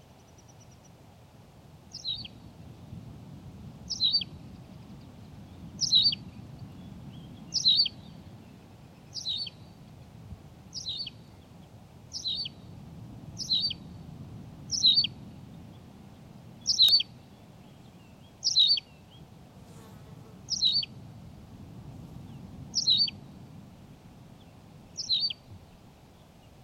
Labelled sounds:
Tawny Pipit (Anthus campestris)
- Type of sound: song